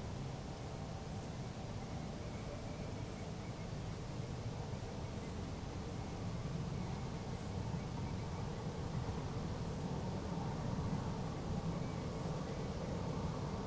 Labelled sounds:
Eurasian Whimbrel (Numenius phaeopus)
- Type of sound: nocturnal flight call